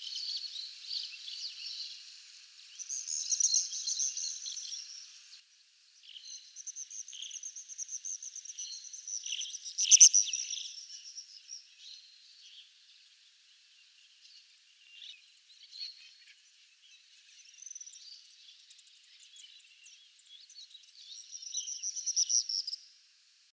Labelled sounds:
Andean Swift (Aeronautes andecolus)
- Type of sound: call